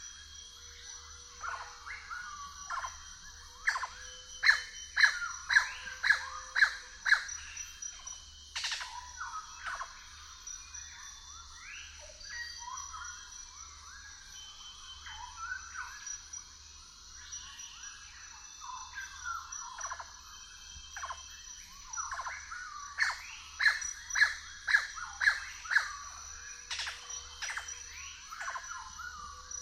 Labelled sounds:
Rufous-bellied Kookaburra (Dacelo gaudichaud)
- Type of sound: call, song
- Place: Kota Waisai, Kabupaten Raja Ampat, Papua Barat, Indonesia
- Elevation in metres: 30
- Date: 2017-09-05 06:00